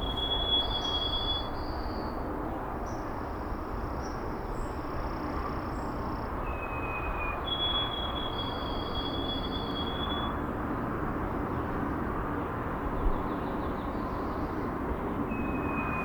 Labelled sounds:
White-throated Sparrow (Zonotrichia albicollis)
- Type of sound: song